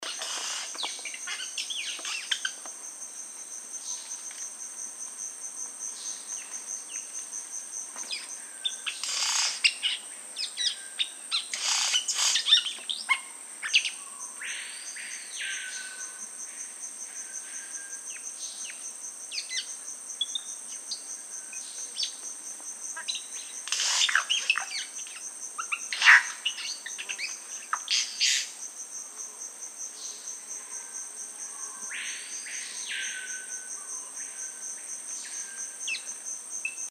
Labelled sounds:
Yellow-rumped Cacique (Cacicus cela)
- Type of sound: song, whisper song
- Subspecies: cela
- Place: Allpahuayo-Mishana Reserve, Loreto, Peru
- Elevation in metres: 150
- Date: 2009-12-29 11:20